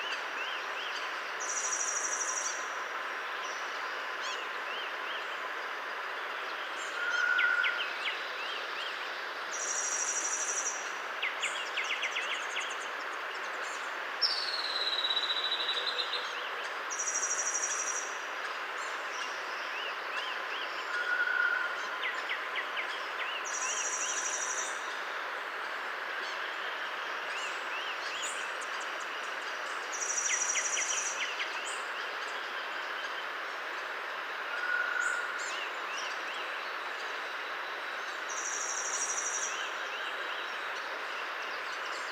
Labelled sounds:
Solitary Tinamou (Tinamus solitarius)
- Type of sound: song